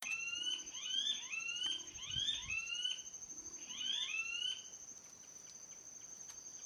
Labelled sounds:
Blackish Rail (Pardirallus nigricans)
- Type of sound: song
- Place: Ribeirão Bonito, São Paulo, Brazil
- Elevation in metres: 550
- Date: 2010-05-22